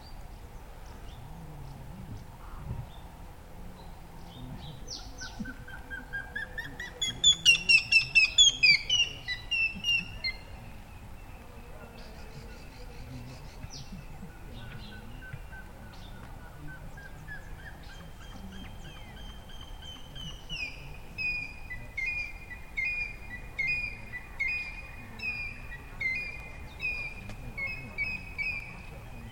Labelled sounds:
African Grey Hornbill (Lophoceros nasutus)
- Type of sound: call